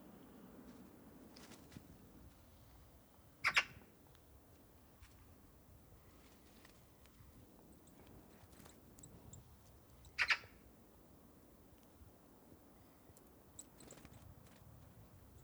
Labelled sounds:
Eurasian Magpie (Pica pica)